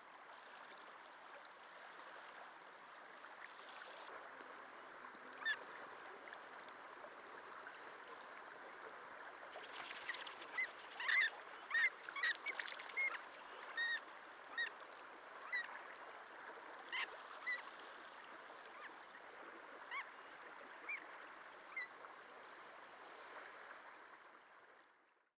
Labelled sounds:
Bar-tailed Godwit (Limosa lapponica)
- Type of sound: call